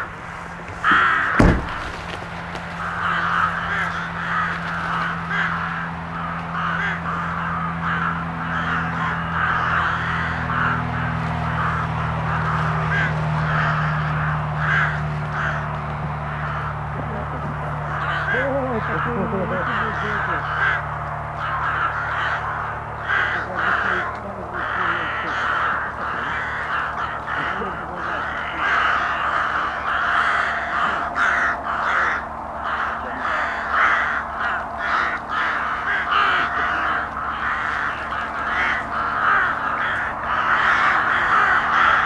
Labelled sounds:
Rook (Corvus frugilegus)
- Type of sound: call